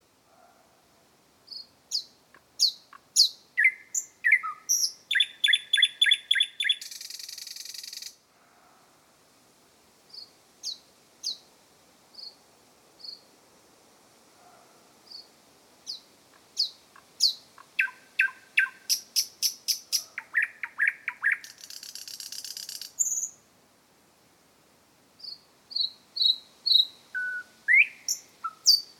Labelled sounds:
Thrush Nightingale (Luscinia luscinia)
- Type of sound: song
- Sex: male
- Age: adult
- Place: Nyköping--Krokodilkärret, Sweden
- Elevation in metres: 0
- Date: 2022-06-11
- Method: in the hand
- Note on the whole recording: Hábitat consistente en un paseo fluvial con praderas y bosquetes. a la orilla hay gran densidad de carrizo y otra vegetación